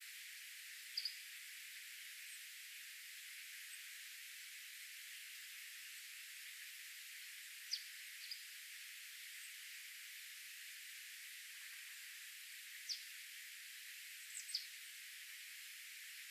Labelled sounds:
Marsh Tit (Poecile palustris)
- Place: Augsburg, Siebentischwald, (HuWie), Germany
- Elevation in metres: 500
- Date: 2015-02-19